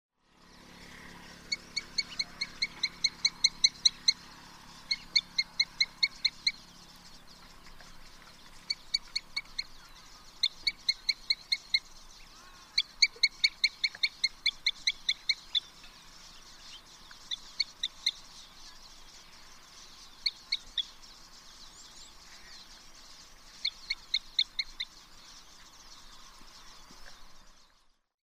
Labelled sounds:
Green Sandpiper (Tringa ochropus)
- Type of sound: call
- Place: Damongo road, Northern, Ghana
- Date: 2022-03-15 15:00
- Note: Alarm call